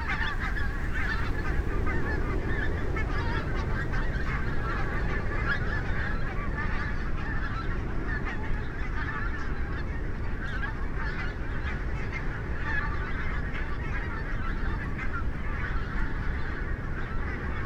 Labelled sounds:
Barnacle Goose (Branta leucopsis)